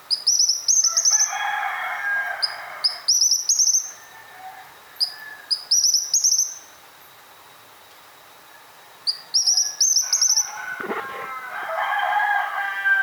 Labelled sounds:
Tropical Kingbird (Tyrannus melancholicus)
- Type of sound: song